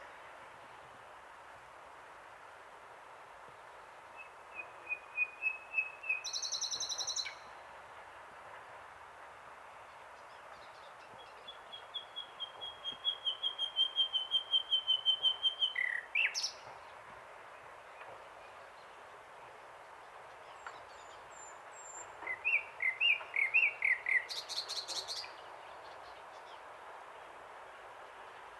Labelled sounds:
Common Nightingale (Luscinia megarhynchos)
- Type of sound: song